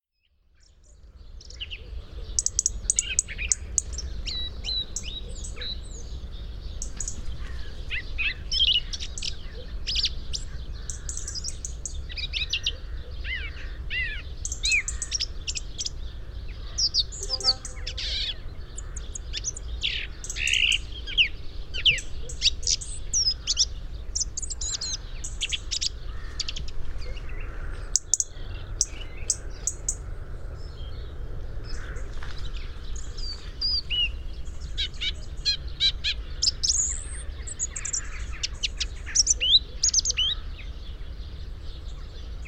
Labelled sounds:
Song Thrush (Turdus philomelos)
- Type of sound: song
- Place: Ireland (near Buttevant), Cork, County Cork, Ireland
- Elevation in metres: 90
- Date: 2021-01-18 16:30